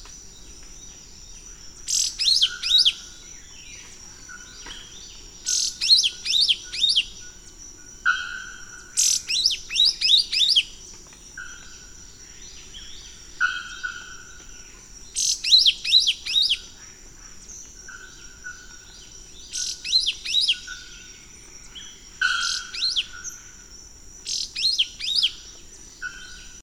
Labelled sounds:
Yellow-green Grosbeak (Caryothraustes canadensis)
- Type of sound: song